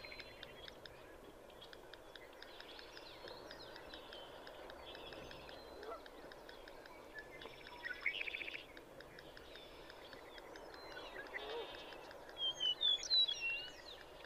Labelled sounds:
Yellow Rail (Coturnicops noveboracensis)
- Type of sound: song